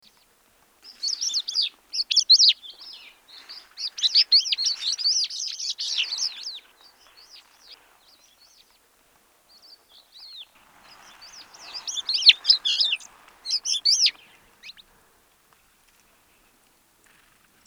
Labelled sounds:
Thekla's Lark (Galerida theklae)
- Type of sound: song
- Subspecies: huei
- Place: Sanetti Plateau, Ethiopia
- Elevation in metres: 4000
- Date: 2014-12-31 08:00
- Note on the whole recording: natural vocalization; complex songs during flight displays from two birds, with one of them being the same as in XC267271